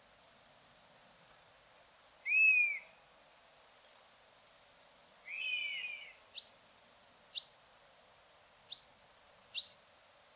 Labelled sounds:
European Honey Buzzard (Pernis apivorus)